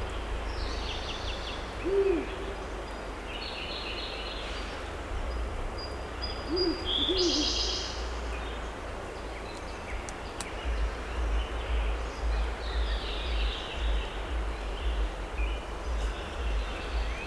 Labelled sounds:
Ural Owl (Strix uralensis)